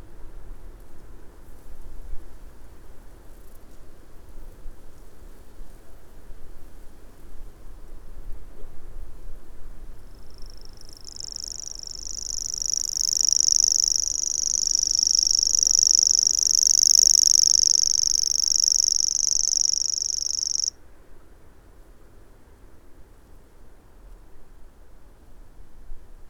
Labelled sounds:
Common Grasshopper Warbler (Locustella naevia)
- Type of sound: song